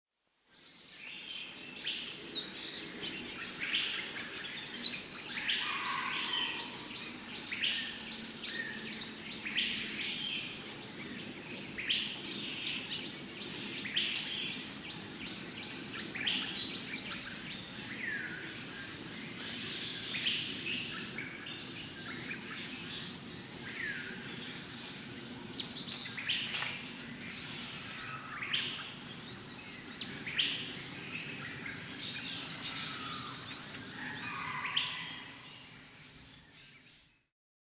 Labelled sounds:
Brown-throated Sunbird (Anthreptes malacensis)
- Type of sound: song
- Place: Cat Tien National Park, Cochinchina, Vietnam
- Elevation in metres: 370